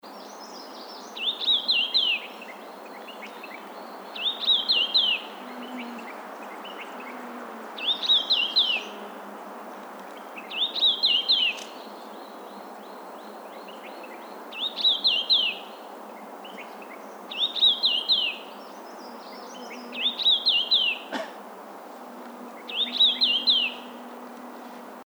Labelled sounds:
Red-tailed Minla (Minla ignotincta)
- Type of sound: song
- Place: Chuxiong Yizuzizhizhou, Yunnan Sheng, China
- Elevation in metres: 2500
- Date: 2021-04-24 18:52